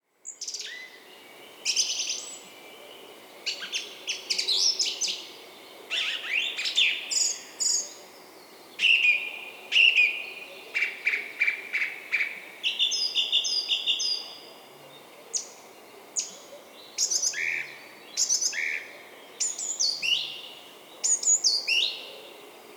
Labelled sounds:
Song Thrush (Turdus philomelos)
- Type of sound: song
- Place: Gmina Wyry (near Wyry), Powiat mikołowski, Śląskie, Poland
- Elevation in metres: 260
- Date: 2021-04-30 20:40